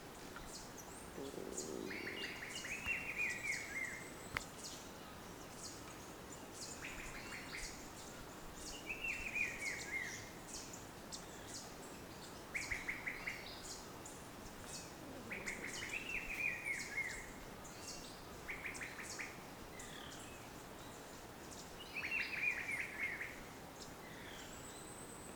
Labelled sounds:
Black-billed Peppershrike (Cyclarhis nigrirostris)